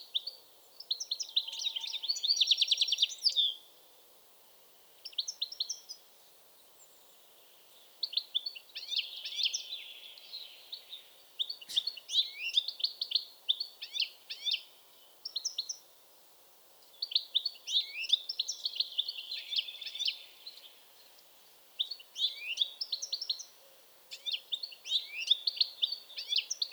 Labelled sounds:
European Goldfinch (Carduelis carduelis)
- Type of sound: song